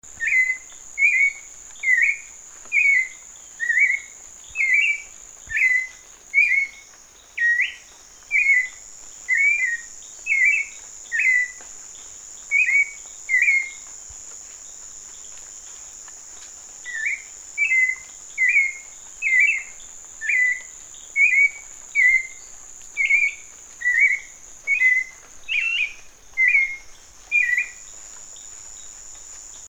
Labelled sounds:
Pale-vented Thrush (Turdus obsoletus)
- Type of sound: song
- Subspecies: obsoletus
- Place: El Copé, Coclé, Panama
- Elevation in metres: 750
- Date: 2015-06-12 17:00